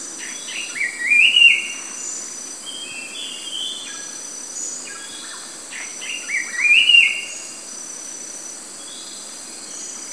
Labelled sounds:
White-chested Babbler (Pellorneum rostratum)
- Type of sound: song
- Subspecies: rostratum
- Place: Johor, Panti Forest Reserve, Malaysia
- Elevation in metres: 30
- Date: 2019-10-10 07:10
- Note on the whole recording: dense undergrowth at forest edge, with standing water, some fallen trunks and logs, and a few palms in the understorey